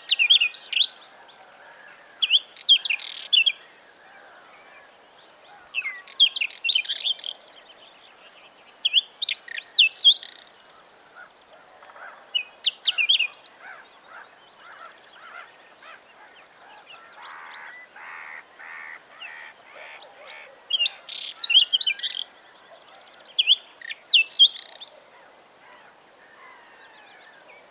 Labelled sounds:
Whinchat (Saxicola rubetra)
- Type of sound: song